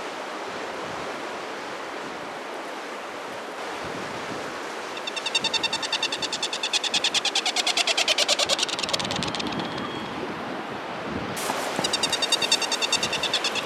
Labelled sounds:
Herald Petrel (Pterodroma heraldica)
- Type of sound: call